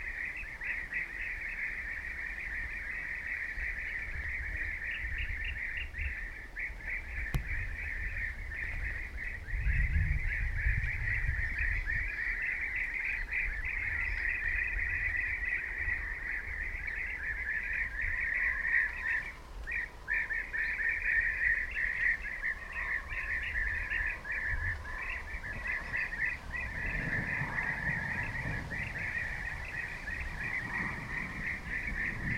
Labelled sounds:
European Bee-eater (Merops apiaster)
- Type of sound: call